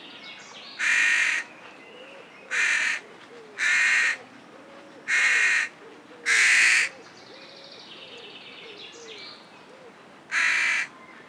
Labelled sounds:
Carrion Crow (Corvus corone)
- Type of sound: begging call
- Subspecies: corone
- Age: juvenile
- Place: Botanical school, Jardin des Plantes, Paris, Île-de-France, France
- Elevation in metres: 40
- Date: 2019-06-03 18:30
- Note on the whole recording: Fledgling (Alice and Bob's offspring) begging from a tree in a public park. Background noises: passers-by, children playing, joggers Distance: 3-5m Equipment: Tascam DR-100mkIII + Sennheiser ME-66/K6 + Rycote Windjammer Edits: -6dB high-pass filter at 600Hz